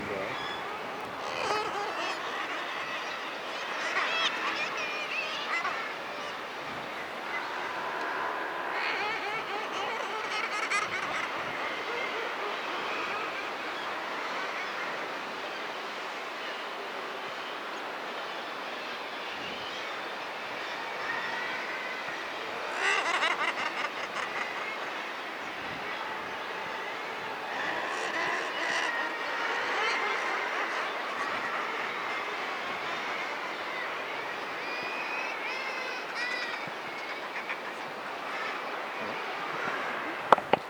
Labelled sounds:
Thick-billed Murre (Uria lomvia)
- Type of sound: alarm call, call, song
- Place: Westfjords Region, Iceland
- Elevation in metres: 140
- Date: 2018-07-19 22:00